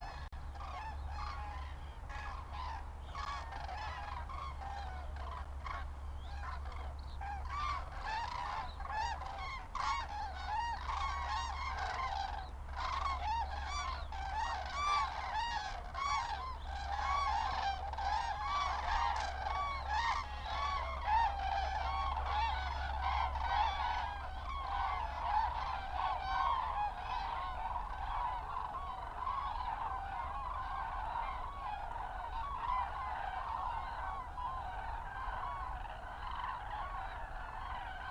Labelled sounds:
Common Crane (Grus grus)
- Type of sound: flight call
- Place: Dahme-Spreewald (near Heidesee), Brandenburg, Germany
- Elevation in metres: 30
- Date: 2014-11-09 15:15